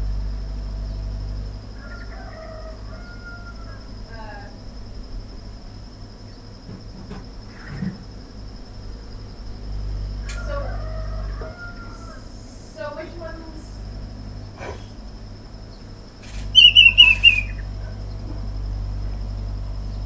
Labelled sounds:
Little Bronze Cuckoo (Chrysococcyx minutillus)